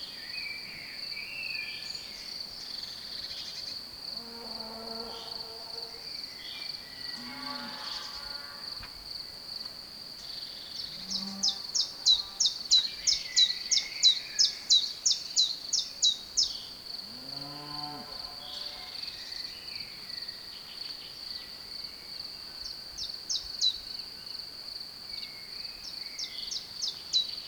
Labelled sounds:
Common Chiffchaff (Phylloscopus collybita)
- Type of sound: song